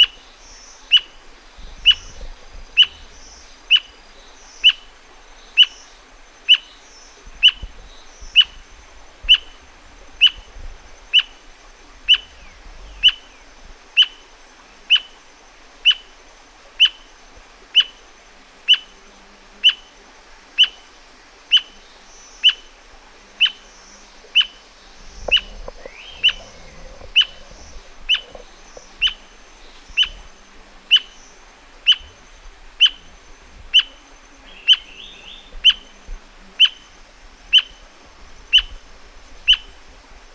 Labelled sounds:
Brasilia Tapaculo (Scytalopus novacapitalis)
- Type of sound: song